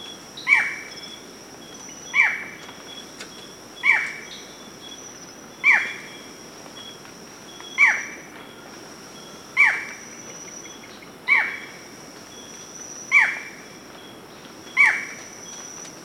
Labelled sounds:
Barred Forest Falcon (Micrastur ruficollis)
- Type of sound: song